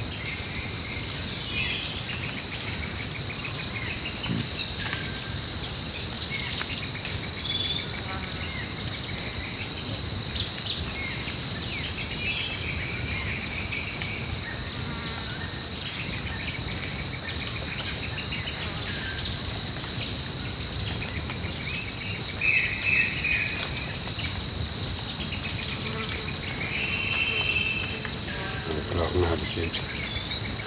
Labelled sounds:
Chestnut-shouldered Antwren (Euchrepomis humeralis)